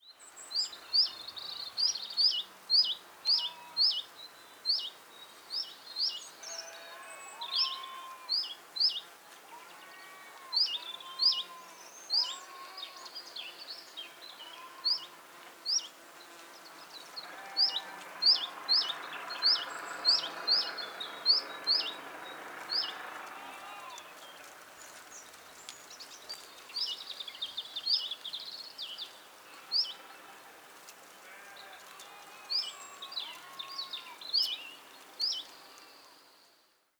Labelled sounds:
Common Chiffchaff (Phylloscopus collybita)
- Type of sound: sweeo call
- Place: Cagnac-les-Mines, Tarn, Occitanie, France
- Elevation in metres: 320
- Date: 2017-03-28 17:15
- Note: Same bird as XC384273 and XC384274. High-pass filter (1500Hz, 6dB)